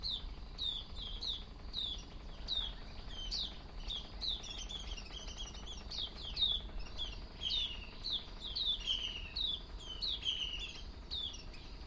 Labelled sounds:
Cape White-eye (Zosterops virens)
- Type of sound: call
- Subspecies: virens
- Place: Wild Fig Farm, Wild Fig Country Estate, South Africa
- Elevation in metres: 900
- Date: 2018-12-27 05:30